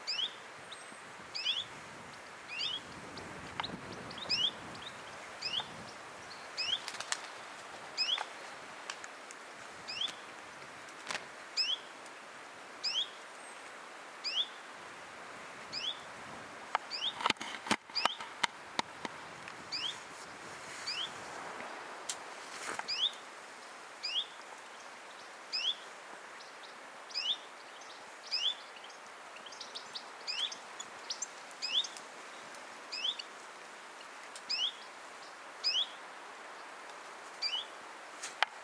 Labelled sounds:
Common Chiffchaff (Phylloscopus collybita)
- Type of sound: call